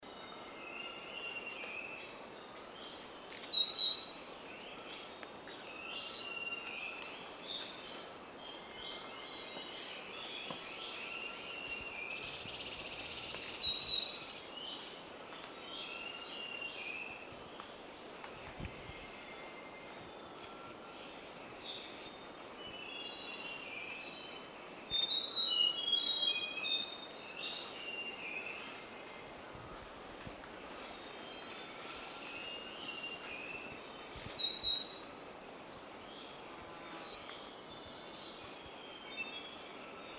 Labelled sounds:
White-gorgeted Flycatcher (Anthipes monileger)
- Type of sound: song
- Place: Baihualing, Gaoligong Shan, Yunnan, China
- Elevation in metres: 2030
- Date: 2008-05-24 07:25